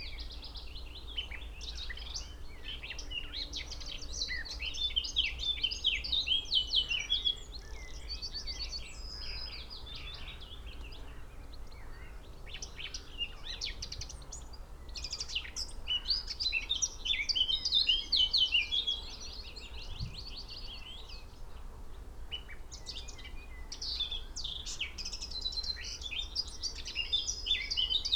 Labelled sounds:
Eurasian Blackcap (Sylvia atricapilla)
- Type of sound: song